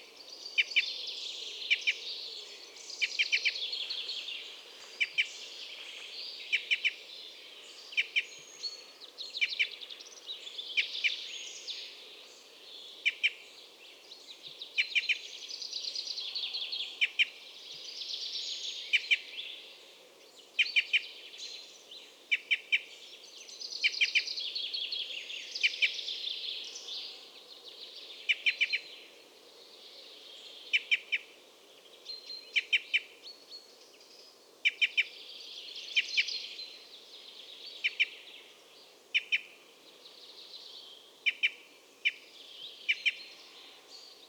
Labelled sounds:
Red Crossbill (Loxia curvirostra)